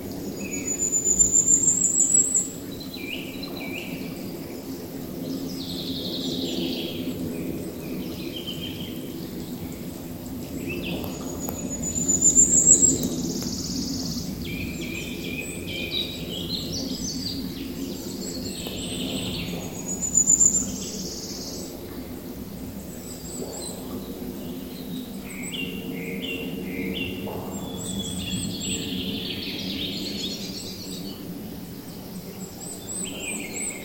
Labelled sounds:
Common Firecrest (Regulus ignicapilla)